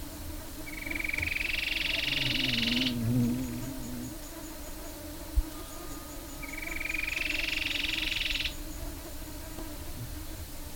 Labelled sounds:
Cherrie's Antwren (Myrmotherula cherriei)